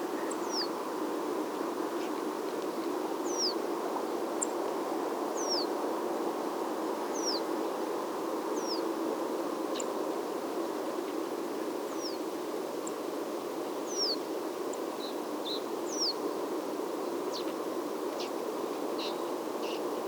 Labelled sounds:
Common Reed Bunting (Emberiza schoeniclus)
- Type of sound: flight call